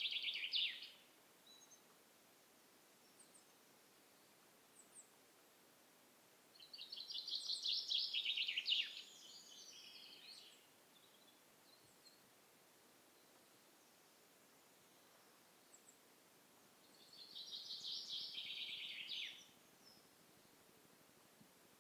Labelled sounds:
Common Chaffinch (Fringilla coelebs)
- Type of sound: song